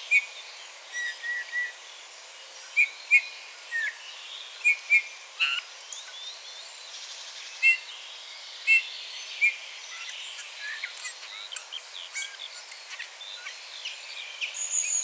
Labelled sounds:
Eurasian Bullfinch (Pyrrhula pyrrhula)